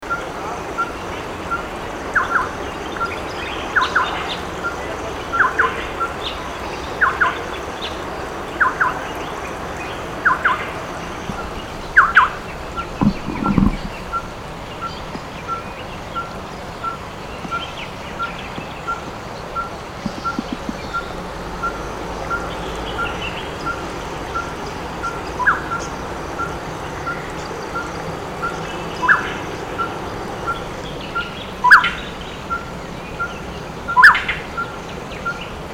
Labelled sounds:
Yellow-crowned Gonolek (Laniarius barbarus)
- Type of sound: song
- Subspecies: barbarus
- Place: Parc national de Bamako, Mali
- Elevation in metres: 360
- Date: 2015-10-10 08:25